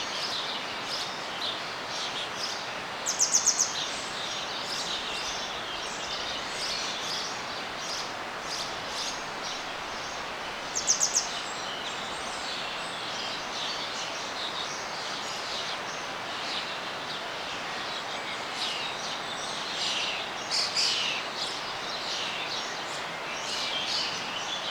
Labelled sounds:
Grey Wagtail (Motacilla cinerea)
- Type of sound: song